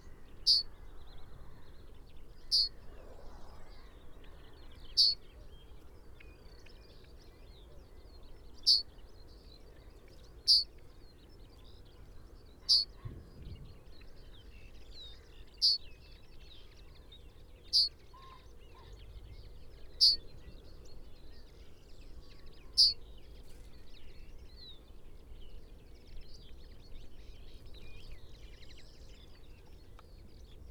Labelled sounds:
Yellowhammer (Emberiza citrinella)
- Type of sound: call